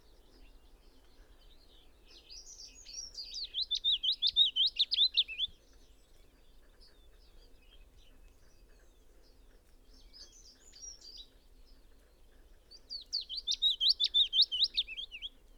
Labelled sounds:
Willow Warbler (Phylloscopus trochilus)